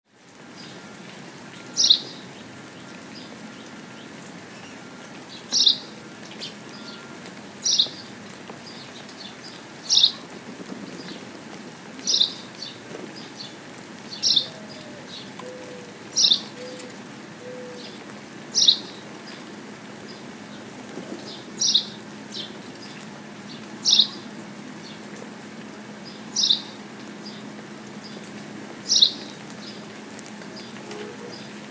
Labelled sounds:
House Sparrow (Passer domesticus)
- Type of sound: call
- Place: Zenica, Bosnia Herzegovina
- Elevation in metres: 320
- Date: 2018-06-02 14:00
- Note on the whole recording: Vrabac